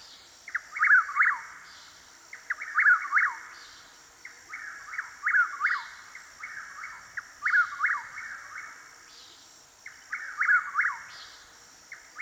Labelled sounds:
Chuck-will's-widow (Antrostomus carolinensis)
- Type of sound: song